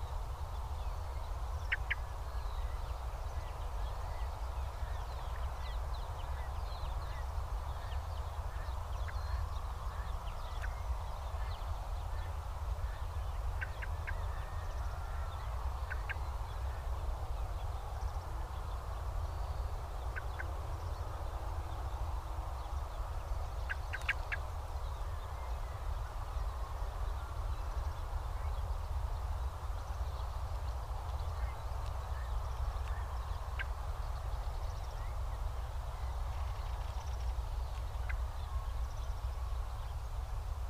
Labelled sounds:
Common Blackbird (Turdus merula)
- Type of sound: call